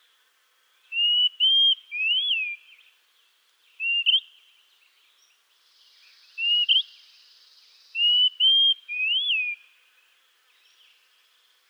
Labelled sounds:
Greater Pewee (Contopus pertinax)
- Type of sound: song